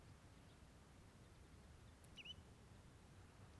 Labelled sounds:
Spotted Redshank (Tringa erythropus)
- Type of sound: call
- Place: Gmina Rydzyna (near Dąbcze), leszczyński, wielkopolskie, Poland
- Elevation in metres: 90
- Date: 2019-08-18 06:00